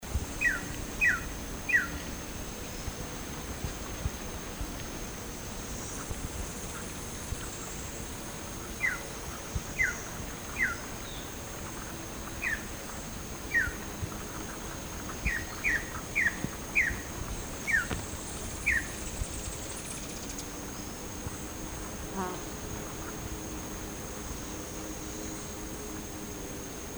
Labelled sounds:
Scarlet-rumped Cacique (Cacicus microrhynchus)
- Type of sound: call
- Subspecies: pacificus
- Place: 2.7km E Alto Tambo, Esmeraldas, Ecuador
- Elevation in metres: 890
- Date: 1997-07-29 09:15
- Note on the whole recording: Natural calls. Pale eye, pale bill. Perched about 20m up, searching under live leaves for food items